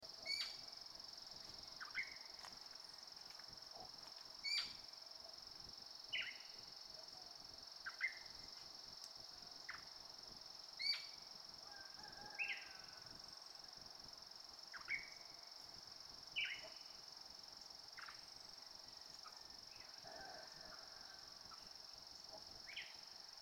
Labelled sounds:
Blue Mockingbird (Melanotis caerulescens)
- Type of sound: call
- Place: Localidad Sendero Mina de Agua - Carnicería, Mexico
- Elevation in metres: 2000
- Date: 2021-10-30 12:30